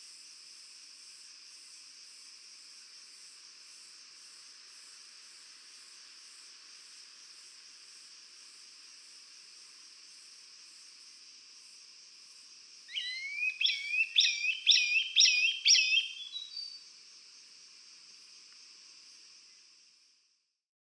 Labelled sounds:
Dusky Broadbill (Corydon sumatranus)
- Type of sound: song